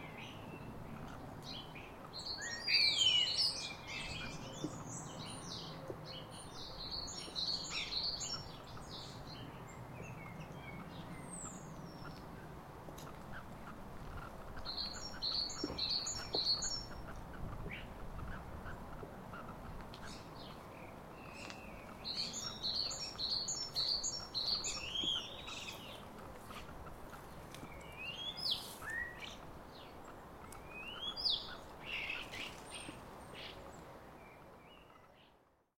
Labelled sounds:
Common Starling (Sturnus vulgaris)
- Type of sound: song